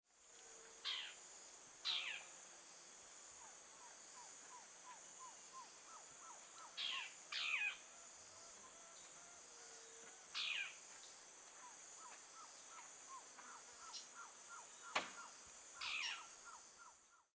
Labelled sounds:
Moustached Wren (Pheugopedius genibarbis)
- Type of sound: call
- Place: Borba, Amazonas, Brazil
- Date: 2009-07-15